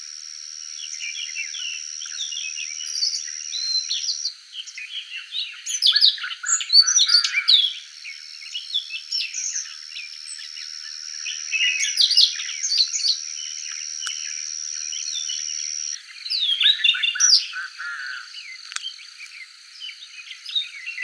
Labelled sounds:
Siberian Rubythroat (Calliope calliope)
- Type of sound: song